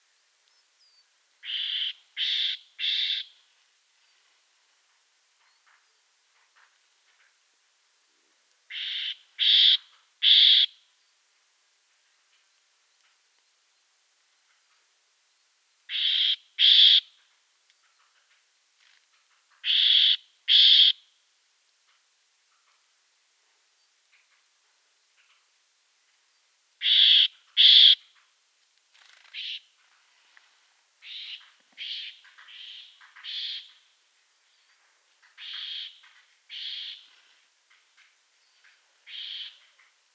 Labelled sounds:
Corsican Nuthatch (Sitta whiteheadi)
- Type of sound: alarm call, call
- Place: Quenza, Corse-du-Sud, Corse, France
- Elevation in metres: 1200
- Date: 2019-04-06 07:00